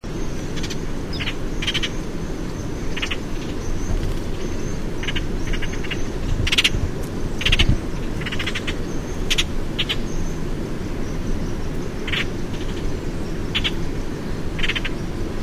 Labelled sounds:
Austral Blackbird (Curaeus curaeus)
- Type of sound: call
- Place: Parque Alerce Andino, Chile
- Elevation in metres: 130
- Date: 2006-02-04
- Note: sounds of a group of about 10 birds